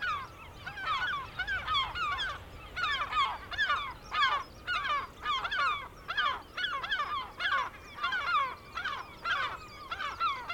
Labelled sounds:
European Herring Gull (Larus argentatus)